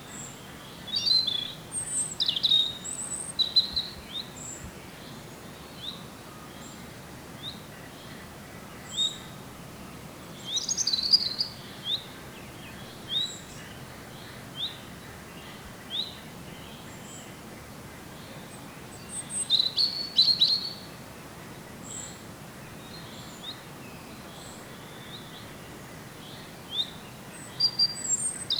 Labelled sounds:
European Robin (Erithacus rubecula)
- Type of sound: song